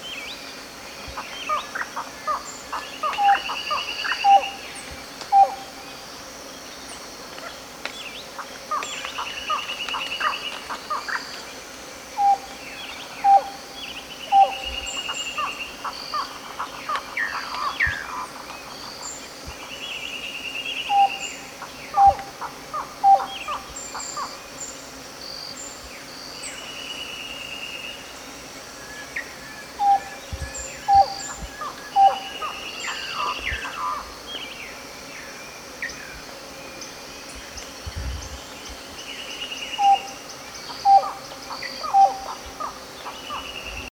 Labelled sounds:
Amazonian Antpitta (Hylopezus berlepschi)
- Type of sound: song